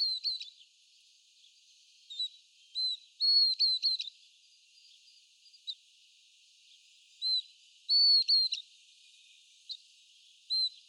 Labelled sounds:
Northern Beardless Tyrannulet (Camptostoma imberbe)
- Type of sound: song